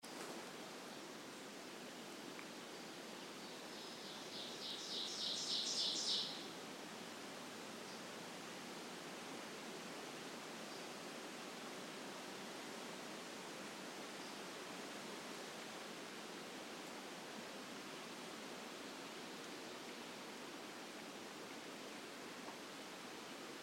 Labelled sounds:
Ovenbird (Seiurus aurocapilla)
- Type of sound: drumming, song
- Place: Caroline (near Brooktondale), Tompkins County, New York, United States
- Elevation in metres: 460
- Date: 2020-06-14 08:30
- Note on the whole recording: Two ovenbirds singing slightly different songs